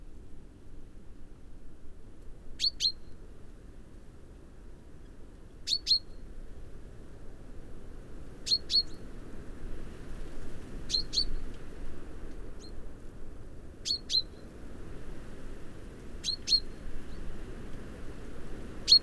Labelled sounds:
Common Chaffinch (Fringilla coelebs)
- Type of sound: call
- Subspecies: coelebs
- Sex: male
- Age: adult
- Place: Ryedale District (near West Lutton), North Yorkshire, England, United Kingdom
- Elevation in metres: 90
- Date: 2021-02-13 07:51